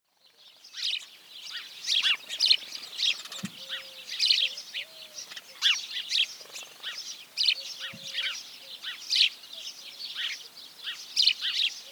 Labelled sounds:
House Sparrow (Passer domesticus)
- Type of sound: call, song
- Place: Saintes-Maries-de-la-Mer, Bouches-du-Rhône, Provence-Alpes-Côte d'Azur, France
- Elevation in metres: 0
- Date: 2020-06-03 08:00
- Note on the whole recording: MixPre 3 II / SennheiserME66-K6 ; High Pass Filter 800Hz 6db